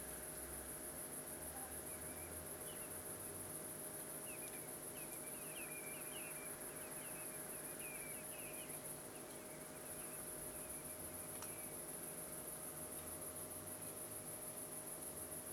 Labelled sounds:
Common Greenshank (Tringa nebularia)
- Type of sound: call, flight call, nocturnal flight call
- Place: Wijk bij Duurstede, Utrecht, Netherlands
- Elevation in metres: 4
- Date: 2021-08-12 0:48